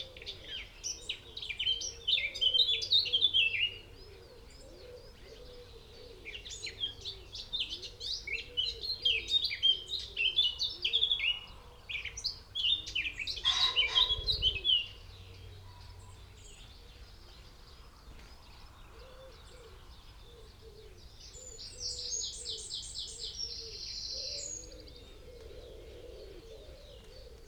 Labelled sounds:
Eurasian Blackcap (Sylvia atricapilla)
- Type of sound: song